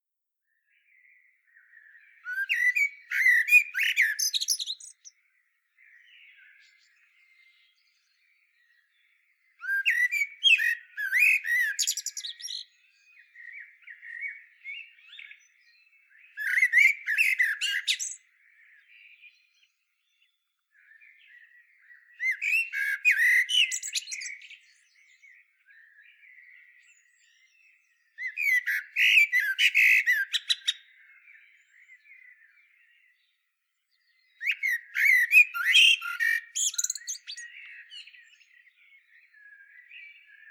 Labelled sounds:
Common Blackbird (Turdus merula)
- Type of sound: song
- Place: Essen-Werden, Ruhrgebiet, Nordrhein-Westfalen, Germany
- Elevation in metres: 90
- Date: 2016-04-24 05:26